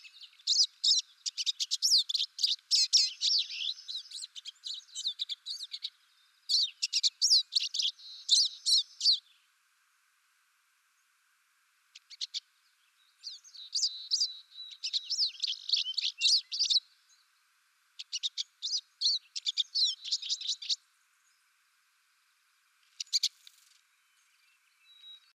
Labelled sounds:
Pine Siskin (Spinus pinus)